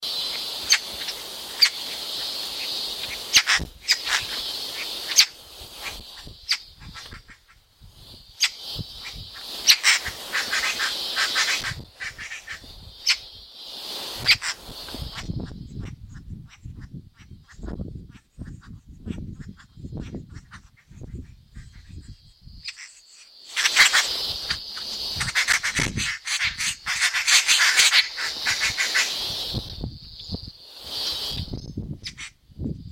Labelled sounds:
Band-backed Wren (Campylorhynchus zonatus)
- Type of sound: alarm call, call, song
- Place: Finca Las Palmas, Danlí, Honduras
- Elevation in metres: 900
- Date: 2014-08-14 09:00